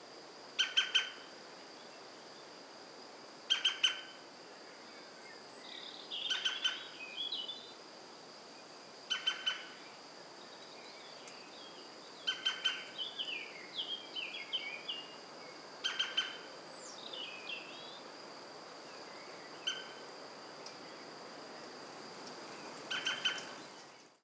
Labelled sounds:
European Green Woodpecker (Picus viridis)
- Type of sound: call